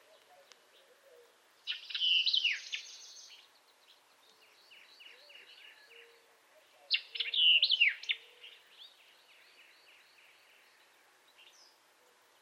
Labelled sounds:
White-eyed Vireo (Vireo griseus)
- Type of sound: song